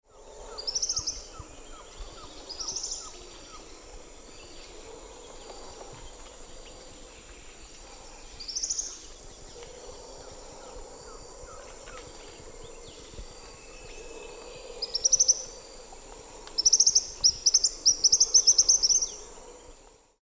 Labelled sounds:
Tropical Kingbird (Tyrannus melancholicus)
- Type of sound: song
- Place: Rio Morichal Largo, Venezuela
- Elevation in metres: 100
- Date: 2007-04-28 09:00
- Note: Red Howlers & Trogon collaris in background. Keep your eye on this one because, as discussion indicated, Gray Kingbird & T. cinereus are QUITE similar!